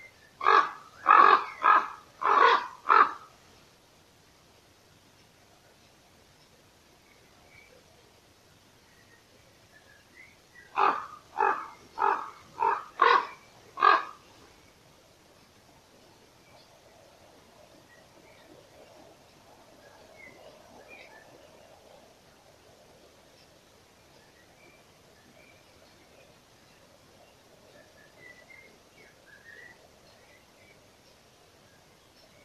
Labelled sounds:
Northern Raven (Corvus corax)
- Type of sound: call